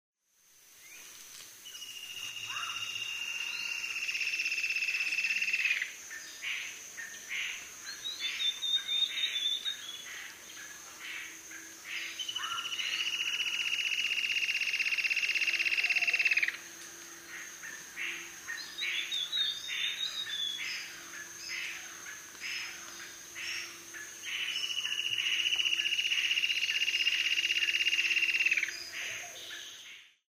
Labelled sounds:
White-browed Antbird (Myrmoborus leucophrys)